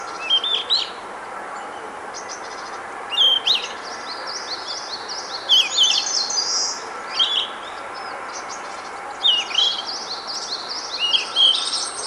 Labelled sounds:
Yellow-rumped Flycatcher (Ficedula zanthopygia)
- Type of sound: song
- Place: Wolpyeong-dong area, West Daejeon, South Korea
- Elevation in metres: 80
- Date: 2014-04-22 10:30